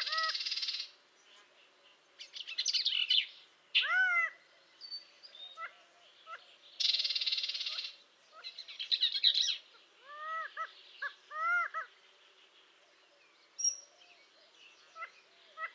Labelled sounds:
Gambel's Quail (Callipepla gambelii)